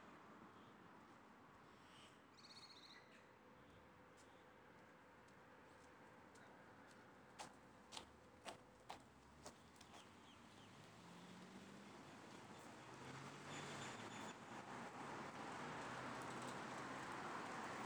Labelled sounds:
Common Myna (Acridotheres tristis)
- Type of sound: song